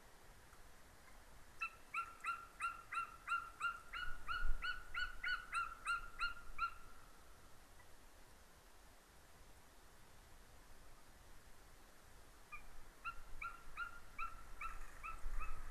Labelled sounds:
Golden Eagle (Aquila chrysaetos)